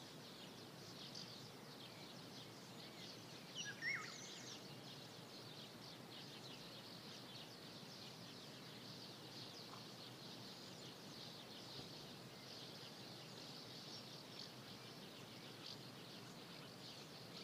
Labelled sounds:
Eurasian Golden Oriole (Oriolus oriolus)